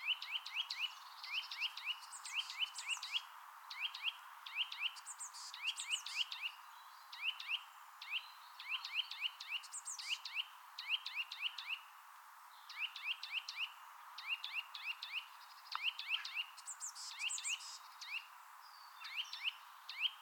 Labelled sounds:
Eurasian Nuthatch (Sitta europaea)
- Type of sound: call